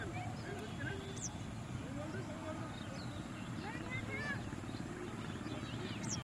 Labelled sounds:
Western Yellow Wagtail (Motacilla flava)
- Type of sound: call
- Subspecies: beema
- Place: Durgapur, Bardhaman, West Bengal, India
- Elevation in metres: 90
- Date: 2013-10-08 4:49